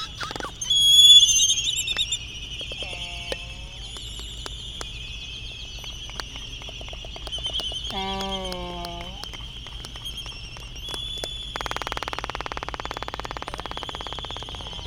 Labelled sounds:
Laysan Albatross (Phoebastria immutabilis)